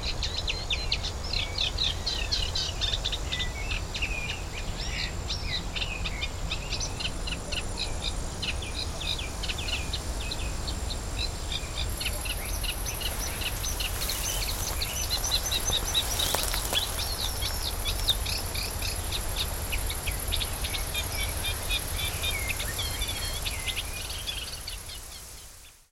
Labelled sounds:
Eurasian Reed Warbler (Acrocephalus scirpaceus)
- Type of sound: song